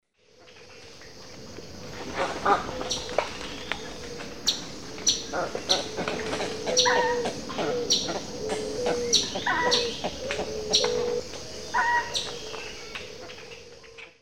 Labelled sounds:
American White Ibis (Eudocimus albus)
- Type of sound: call
- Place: Manabí: S of San Vicente, Ecuador
- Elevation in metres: 0
- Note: Moore et al. 2013: Bird Sounds of Ecuador DVD 8 birds perched in a tree